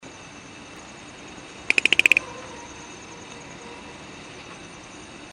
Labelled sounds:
Lesser Florican (Sypheotides indicus)
- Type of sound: call
- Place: Amreli, Gujarat, India
- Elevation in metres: 120
- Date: 2011-08-24 10:00